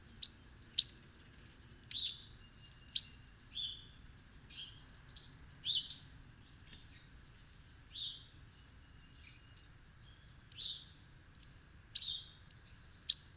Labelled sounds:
Audubon's Warbler (Setophaga auduboni)
- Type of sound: call
- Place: Mx, Distrito Federal, Lomas de Bezares, Calle Colina, Mexico
- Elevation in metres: 2400
- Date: 2018-01-14 08:00
- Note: wildtronics mono amplified Dr 05